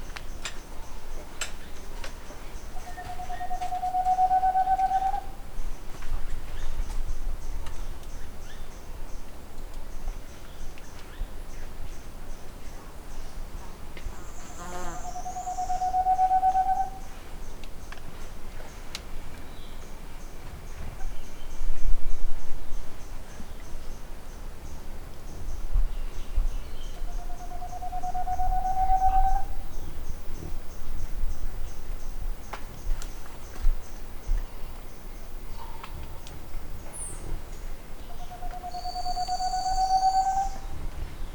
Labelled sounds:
Moustached Antpitta (Grallaria alleni)
- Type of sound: song